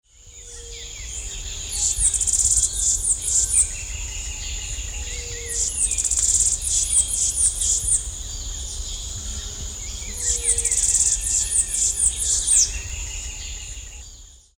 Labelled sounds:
Bananaquit (Coereba flaveola)
- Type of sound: song
- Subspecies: intermedia
- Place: Esmeraldas: Playa de Oro, village and vicinity, Río Santiago, Ecuador
- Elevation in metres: 60